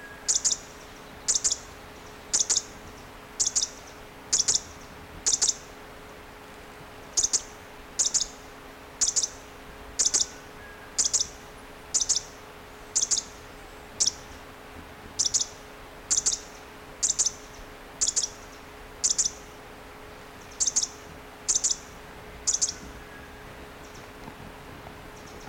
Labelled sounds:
Lesser Violetear (Colibri cyanotus)
- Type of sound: song